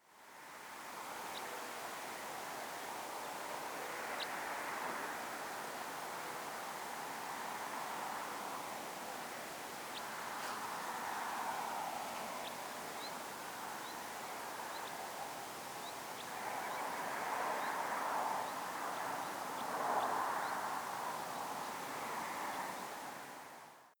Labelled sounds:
Red Crossbill (Loxia curvirostra)
- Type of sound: flight call
- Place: Cordes-sur-Ciel, Tarn, Occitanie, France
- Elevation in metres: 280
- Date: 2019-08-24 08:00